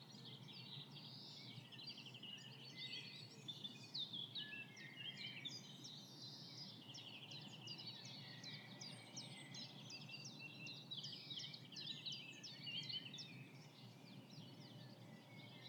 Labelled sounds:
Common Blackbird (Turdus merula)
- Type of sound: song
- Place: Bobingen / Schwettinger -in Bayern, Germany
- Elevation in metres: 516
- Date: 2022-06-22